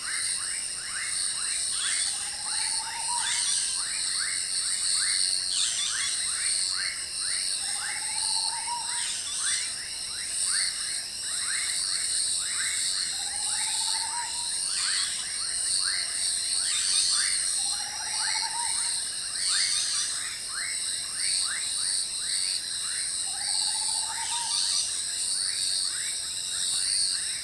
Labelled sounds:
Tropical Screech Owl (Megascops choliba)
- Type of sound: song
- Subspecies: choliba
- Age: adult
- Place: Rincón Ombú chico, departamento Ituzaingó, Corrientes, Argentina
- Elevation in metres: 100
- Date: 2017-11-19 19:40
- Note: Individuo vocalizando en el crepusculo, a baja altura, en borde de selva marginal y zona peri-doméstica